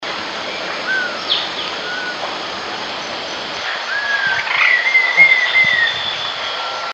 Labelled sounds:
Dusky-tailed Flatbill (Ramphotrigon fuscicauda)
- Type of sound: call, song
- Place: Rio Tapajós, Apuí, Amazonas, Brazil
- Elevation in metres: 107
- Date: 2008-03-13 9:05
- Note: DCB 618-7